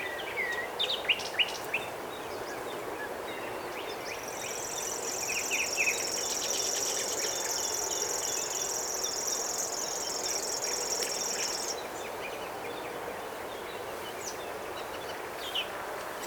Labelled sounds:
Common Grasshopper Warbler (Locustella naevia)
- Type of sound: song